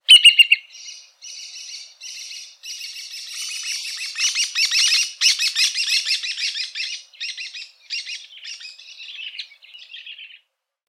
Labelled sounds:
Brown-hooded Kingfisher (Halcyon albiventris)
- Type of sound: call
- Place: City of Matlosana (near Klerksdorp), Southern DC, North West, South Africa
- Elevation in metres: 1400
- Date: 2022-03-01 14:30